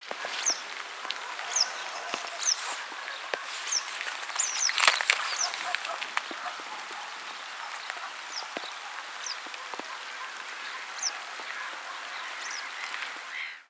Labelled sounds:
Western Yellow Wagtail (Motacilla flava)
- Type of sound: call
- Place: Salekhard, Priuralsky District, Yamalo-Nenetskiy, Russian Federation
- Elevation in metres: 10
- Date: 2018-06-08 07:00